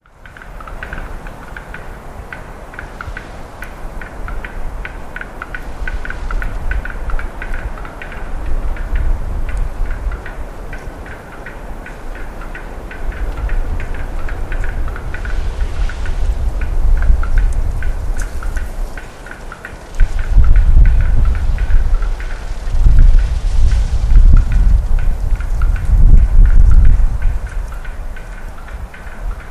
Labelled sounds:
Black-billed Capercaillie (Tetrao urogalloides)
- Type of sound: song
- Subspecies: parvirostris
- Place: Mongonmorit, Tov, Mongolia
- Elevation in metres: 2000
- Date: 2013-05-08 08:00